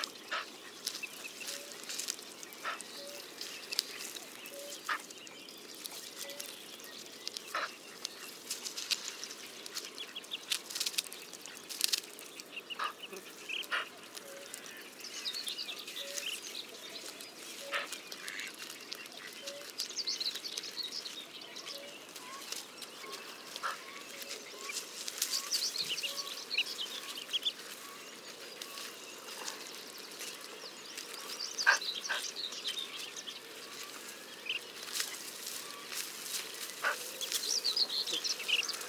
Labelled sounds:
Egyptian Goose (Alopochen aegyptiaca)
- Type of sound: call